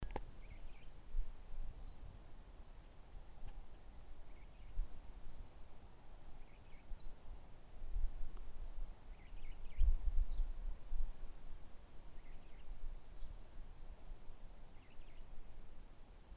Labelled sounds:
Crissal Thrasher (Toxostoma crissale)
- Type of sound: call
- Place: Hunter Canyon, Cochise County, Arizona, United States
- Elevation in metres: 1900
- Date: 2016-12-23 11:30